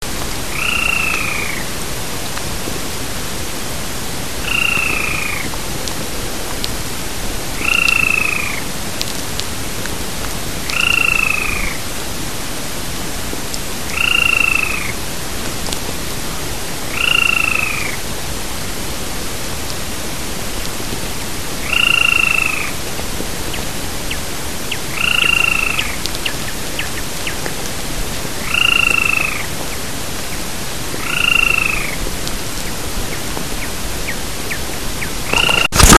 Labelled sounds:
Pale-bellied Tapaculo (Scytalopus griseicollis)
- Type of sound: scold
- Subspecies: gilesi
- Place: Filo Pamplona, Serrania de los Yariguies, Galan, Santander, 06º38’N, Colombia
- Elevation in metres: 3200
- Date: 2005-07-13 06:30